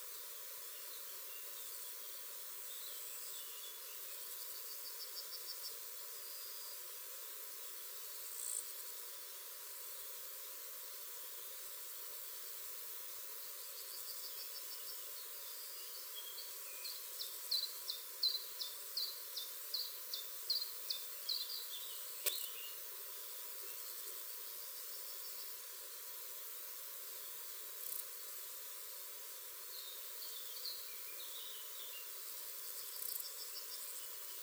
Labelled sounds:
Common Chiffchaff (Phylloscopus collybita)
- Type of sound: song